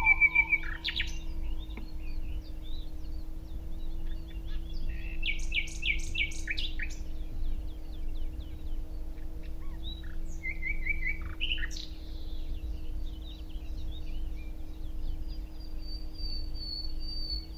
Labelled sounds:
Common Nightingale (Luscinia megarhynchos)
- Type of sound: song